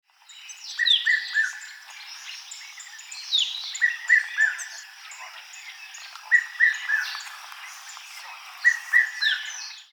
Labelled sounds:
Red-chested Cuckoo (Cuculus solitarius)
- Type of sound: song
- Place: Maasai Education Centre, Narok County, Kenya
- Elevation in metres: 1850
- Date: 2017-03-24 06:40